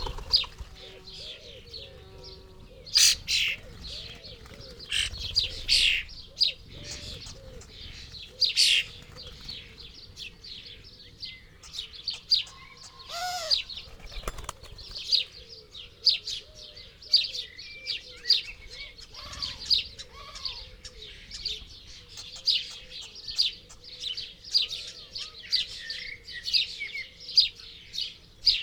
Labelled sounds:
Common Starling (Sturnus vulgaris)